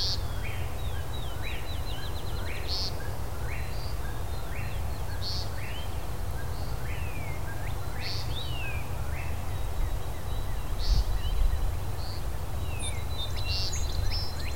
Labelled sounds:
Eastern Whip-poor-will (Antrostomus vociferus)
- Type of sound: song